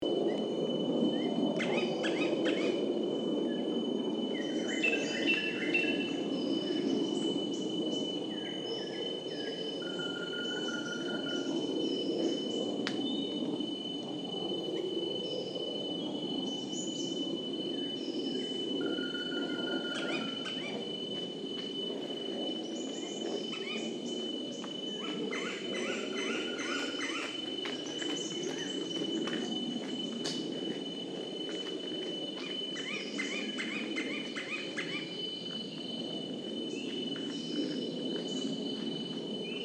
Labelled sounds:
Banded Woodpecker (Chrysophlegma miniaceum)
- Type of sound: call, song
- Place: Central Catchment Nature Reserve, Singapore
- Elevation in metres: 60
- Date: 2016-11-04 10:25
- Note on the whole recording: unusual 'squeaky shoe' call (possibly mating?) see also XC150617 - one bird going back and forth on horizontal branch soon joined by two others. first call starts 2 secs into recording and is immediately mimicked by greater-racket tailed drongo, calls continue until end of recording where there are 2 'standard' high-pitched single-notes normally heard from this species